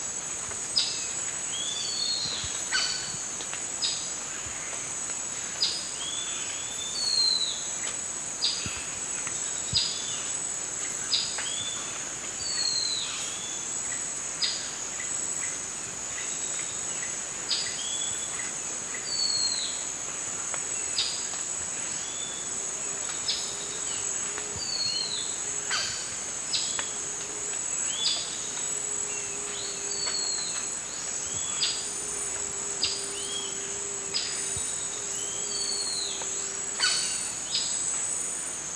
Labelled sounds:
Black-necked Red Cotinga (Phoenicircus nigricollis)
- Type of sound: call